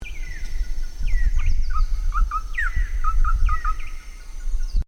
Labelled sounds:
Yellow-throated Nicator (Nicator vireo)
- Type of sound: song
- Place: American University of Central Africa (AUCA), Equatorial Guinea
- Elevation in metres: 650
- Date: 2016-01-14 08:30
- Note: Bird singing from inside a thick bush in the middle of a cleared area adjacent to a road. Same individual as XC303215 . eBird checklist